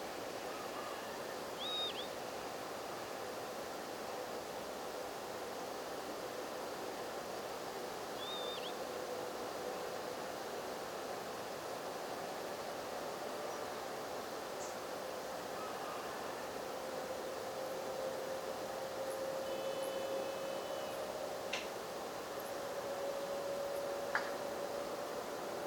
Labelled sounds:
Northern Lapwing (Vanellus vanellus)
- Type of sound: nocturnal flight call